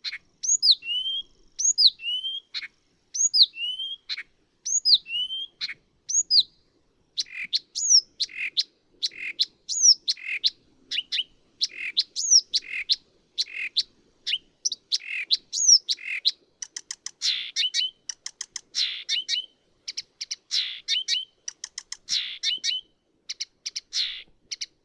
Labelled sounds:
Blyth's Reed Warbler (Acrocephalus dumetorum)
- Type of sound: song